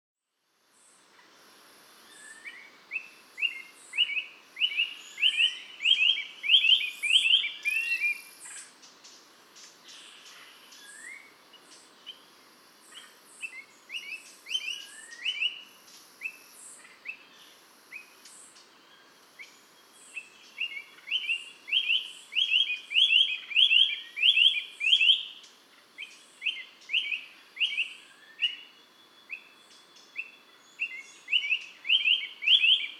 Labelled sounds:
Bright-rumped Attila (Attila spadiceus)